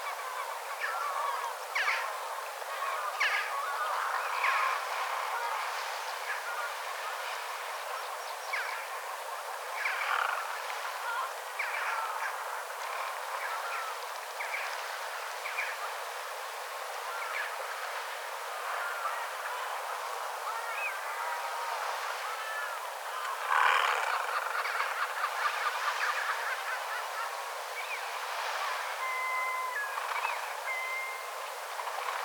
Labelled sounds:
Razorbill (Alca torda)